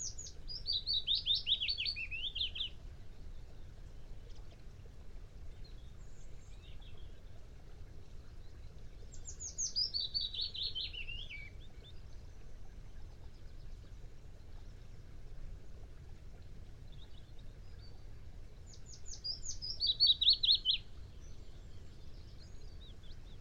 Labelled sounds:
Willow Warbler (Phylloscopus trochilus)
- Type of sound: song